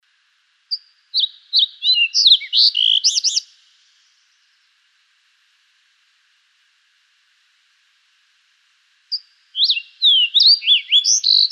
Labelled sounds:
Slate-colored Fox Sparrow (Passerella schistacea)
- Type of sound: call, imitation, song
- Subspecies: canescens
- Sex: male
- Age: adult
- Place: Kingston Canyon, Toiyabe Range, Nevada, United States
- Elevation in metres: 2100
- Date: 2018-06-05 17:12
- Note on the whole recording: based on call notes here, this population is part of schistacea group, unlike topotypical canescens; same bird ("no 1") as other recordings (XC575018, XC575021); in response to playback of song of Slate-colored from Montana and Colorado; starts many songs with a chink more like Thick-billed than its own call notes; interval shortened at 2:10; more of its own call notes between songs after 2:16 and 2:33